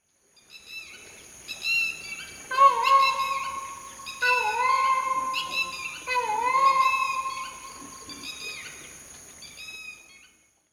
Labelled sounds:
Green Peafowl (Pavo muticus)
- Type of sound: song
- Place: Huai Kha Khaeng Wildlife Sanctuary, Amphoe Mae Poen, Chang Wat Nakhon Sawan, Thailand
- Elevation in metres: 220
- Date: 2014-12-07 16:30